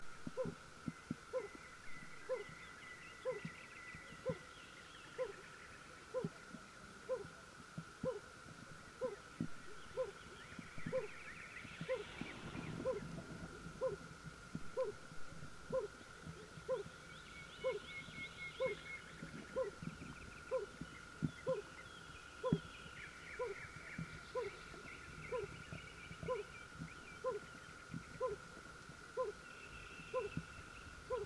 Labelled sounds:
Pallid Scops Owl (Otus brucei)
- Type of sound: song
- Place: Balkhash District, Almaty Region, Kazakhstan
- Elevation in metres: 360
- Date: 2005-06-01 23:00